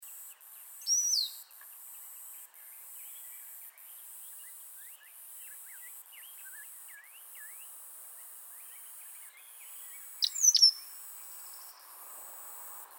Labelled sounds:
Brown-headed Cowbird (Molothrus ater)
- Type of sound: call, song
- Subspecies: obscurus
- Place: Minas Nuevas, Álamos, Sonora, Mexico
- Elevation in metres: 400
- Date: 2019-07-22 09:48
- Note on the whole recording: male singing, female rattling off to the side, female then flying into the same tree but not close, he then joined her with a gurgle, and they flew off together with rattles by ?